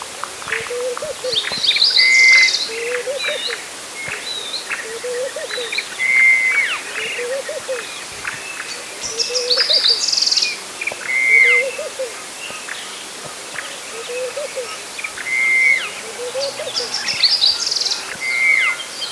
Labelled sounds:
Brubru (Nilaus afer)
- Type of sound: call
- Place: City of Matlosana, Southern DC, North West, South Africa
- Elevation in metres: 1400
- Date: 2020-08-29 05:30